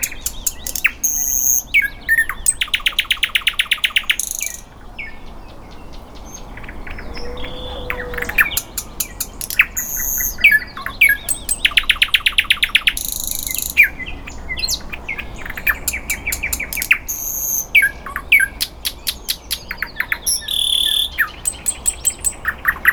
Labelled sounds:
Thrush Nightingale (Luscinia luscinia)
- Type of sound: song